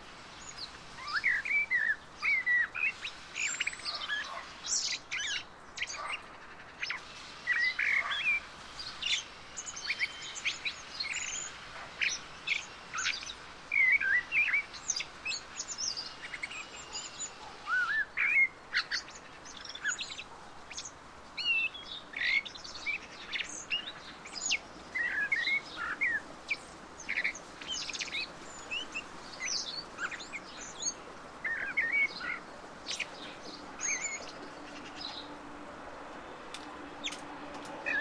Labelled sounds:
Common Blackbird (Turdus merula)
- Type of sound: subsong